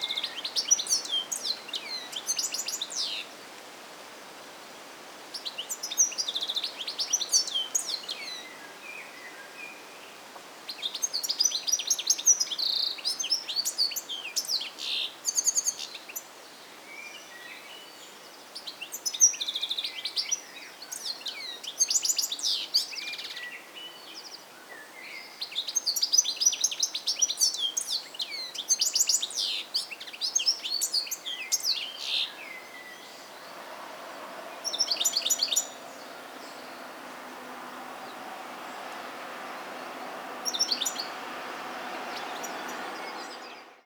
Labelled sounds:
European Goldfinch (Carduelis carduelis)
- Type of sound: song